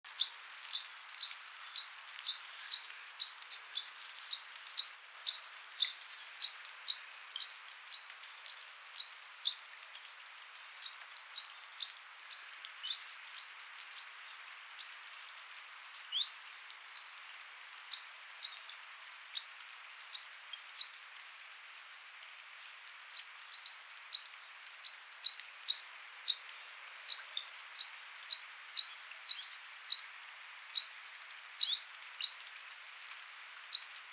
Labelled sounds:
European Pied Flycatcher (Ficedula hypoleuca)
- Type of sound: alarm call, call
- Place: Moosmühle (Paterzell) am Zellsee, Weilheim-Schongau, Oberbayern, Bayern, Germany
- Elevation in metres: 600
- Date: 2021-08-31 08:38